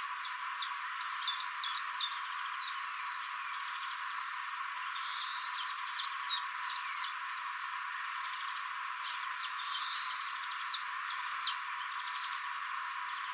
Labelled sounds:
Common Chiffchaff (Phylloscopus collybita)
- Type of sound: subsong